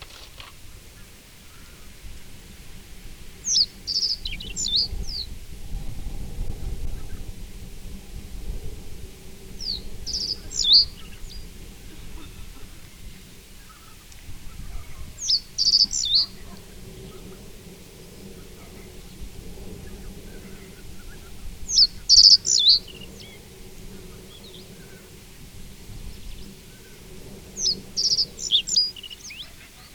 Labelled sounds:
Common Reed Bunting (Emberiza schoeniclus)
- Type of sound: song